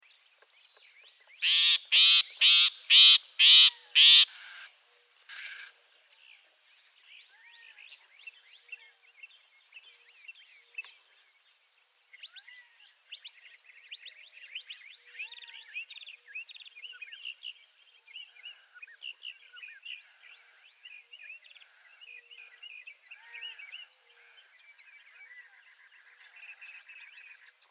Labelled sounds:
Loggerhead Shrike (Lanius ludovicianus)
- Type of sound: call
- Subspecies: excubitorides
- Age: adult
- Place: Leslie Canyon National Wildlife Refuge, Cochise County, Arizona, United States
- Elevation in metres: 1400
- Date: 2020-06-22 05:19
- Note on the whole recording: calling before sunrise from the tops of two 6-7 m agaves, departing at the end